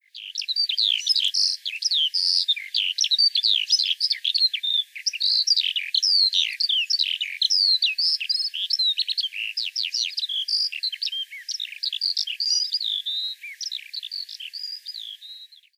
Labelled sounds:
Eurasian Skylark (Alauda arvensis)
- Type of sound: song
- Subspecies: dulcivox
- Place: Korgalzhyn nature reserve, Aqmola province, Kazakhstan
- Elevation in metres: 300
- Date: 2011-05-20 08:00